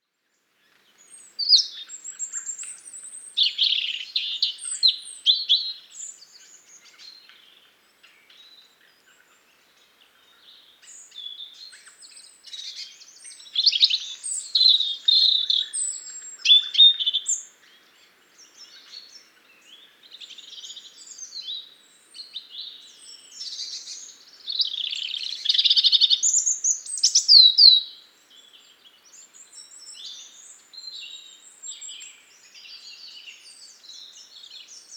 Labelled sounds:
European Robin (Erithacus rubecula)
- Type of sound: song
- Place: Serranía de Ronda (near Parauta), Málaga, Andalucía, Spain
- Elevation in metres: 1200
- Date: 2016-03-24 08:30